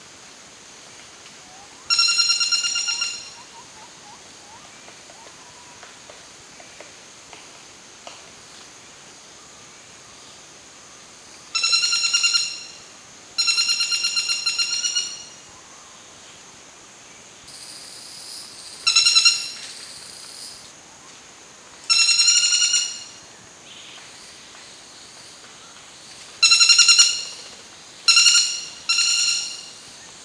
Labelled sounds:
Greater Flameback (Chrysocolaptes guttacristatus)
- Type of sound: call
- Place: Khao Yai National Park, Trail 6, Thailand
- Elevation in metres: 750
- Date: 1983-03-13 10:15
- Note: 3 agitated birds in big trees, in evergreen forest on ridge on top of Mo Singto trail